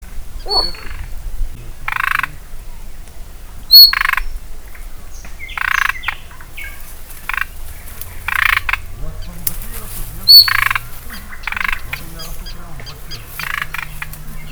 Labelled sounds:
Thrush Nightingale (Luscinia luscinia)
- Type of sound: call
- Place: Dolgaja rechka, Russian Federation
- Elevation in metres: 60
- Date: 2015-06-24 20:30